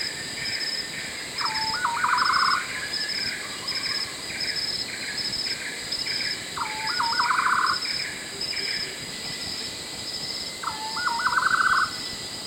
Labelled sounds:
Green Broadbill (Calyptomena viridis)
- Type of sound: song